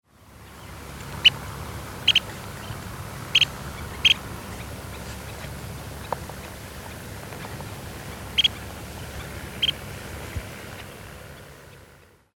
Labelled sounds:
Wilson's Plover (Charadrius wilsonia)
- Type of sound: flight call
- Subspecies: beldingi
- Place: El Oro: Puerto Pitahaya, Ecuador
- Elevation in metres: 0
- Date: 2002-08-02 9:40